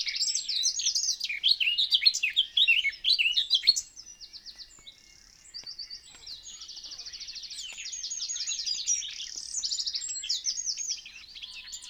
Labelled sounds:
Eurasian Blackcap (Sylvia atricapilla)
- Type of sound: song